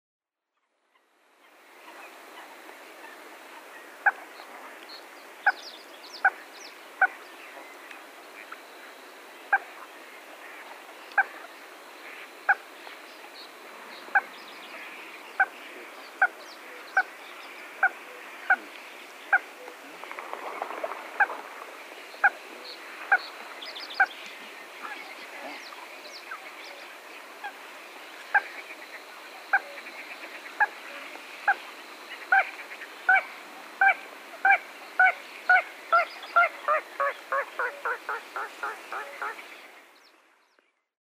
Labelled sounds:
Little Crake (Zapornia parva)
- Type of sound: song
- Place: Beulakerpolder, Netherlands
- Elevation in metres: 0
- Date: 2012-06-12 22:00